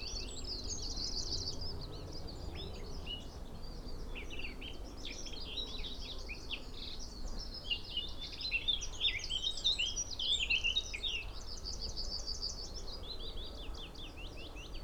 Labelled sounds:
Eurasian Blackcap (Sylvia atricapilla)
- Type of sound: song